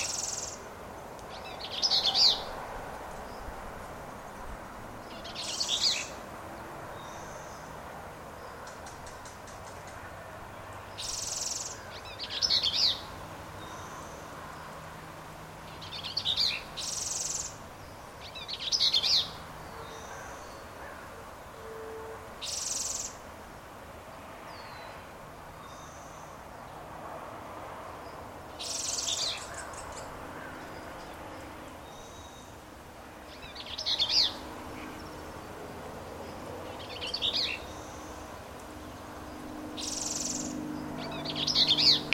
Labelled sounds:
Bell's Vireo (Vireo bellii)
- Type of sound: song